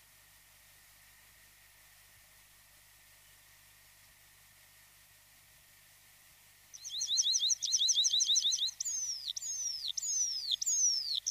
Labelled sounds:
Red-throated Pipit (Anthus cervinus)
- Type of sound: song